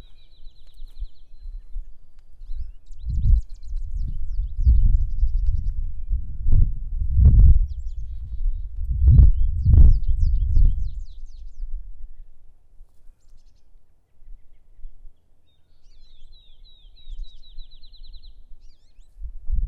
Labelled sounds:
Field Sparrow (Spizella pusilla)
- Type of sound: song